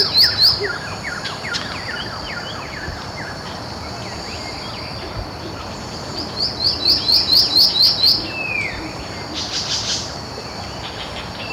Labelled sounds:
Slaty Monarch (Mayrornis lessoni)
- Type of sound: call